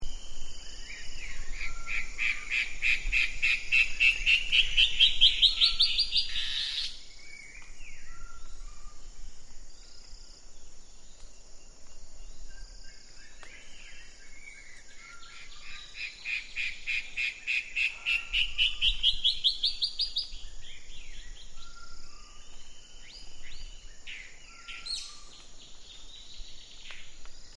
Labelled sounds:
Saturnine Antshrike (Thamnomanes saturninus)
- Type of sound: song
- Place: Cristalino Jungle Lodge, MT, Brazil
- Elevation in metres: 260
- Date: 2011-10-02 06:36